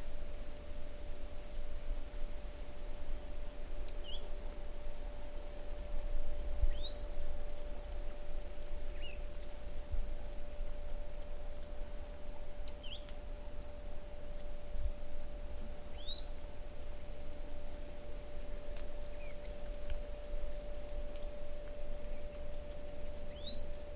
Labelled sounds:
Grey-browed Brushfinch (Arremon assimilis)
- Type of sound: song